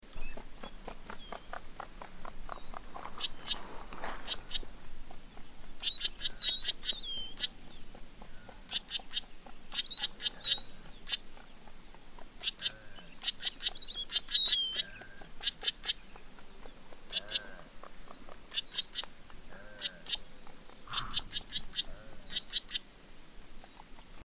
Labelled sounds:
Desert Cisticola (Cisticola aridulus)
- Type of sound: song
- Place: Liuwa Plains NP, Western Province, Zambia
- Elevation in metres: 1000
- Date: 2022-10-14 07:00